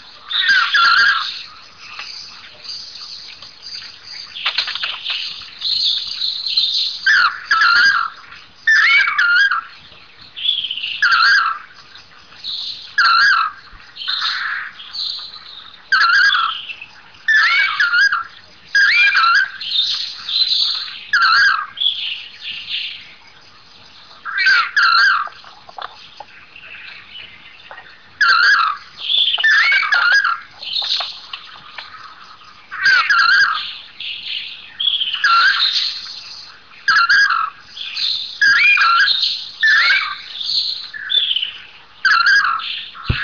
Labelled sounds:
Lance-tailed Manakin (Chiroxiphia lanceolata)
- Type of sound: song